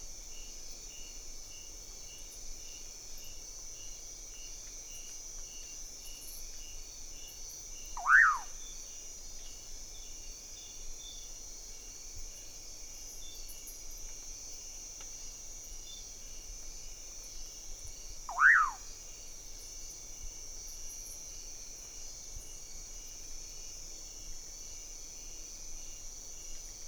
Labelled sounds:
Pauraque (Nyctidromus albicollis)
- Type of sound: song